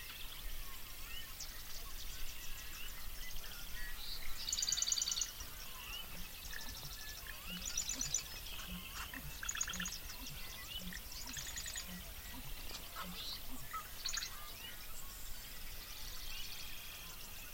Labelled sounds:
American Bittern (Botaurus lentiginosus)
- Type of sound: pump-er-lunk